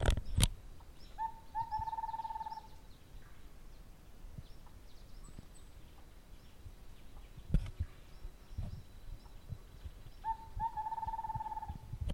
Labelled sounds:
White-browed Scimitar Babbler (Pomatorhinus schisticeps)
- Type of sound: call
- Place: latpanchar, Darjeeling, West Bengal, India
- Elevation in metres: 1100
- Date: 2019-12-12 12:00